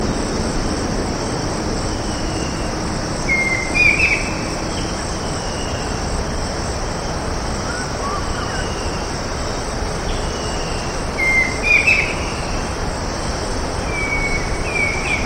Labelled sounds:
Hook-billed Kingfisher (Melidora macrorrhina)
- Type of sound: song
- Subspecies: macrorrhina
- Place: Mile 38, Freeport, Mimika, Papua, Indonesia
- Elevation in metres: 130
- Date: 1997-01-20 05:30